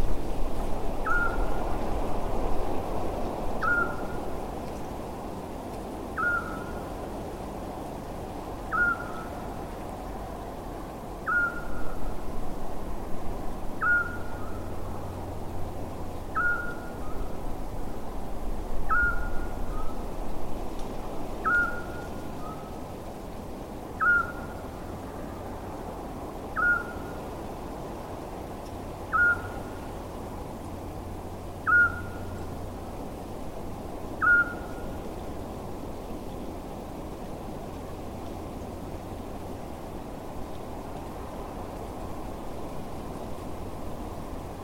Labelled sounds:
Eurasian Scops Owl (Otus scops)
- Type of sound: song